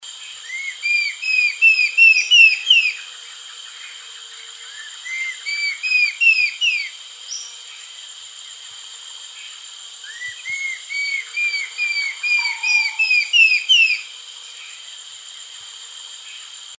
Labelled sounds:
Olivaceous Woodcreeper (Sittasomus griseicapillus)
- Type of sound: song
- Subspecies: amazonus
- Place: Quebrada Upaquihua, Peru
- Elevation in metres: 420
- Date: 2010-12-28